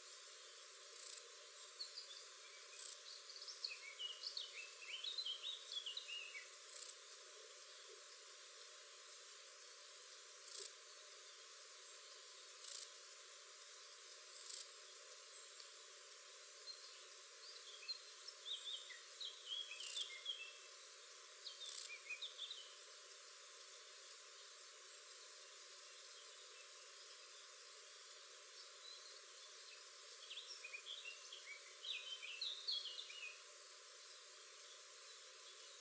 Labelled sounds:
Eurasian Blackcap (Sylvia atricapilla)
- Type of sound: song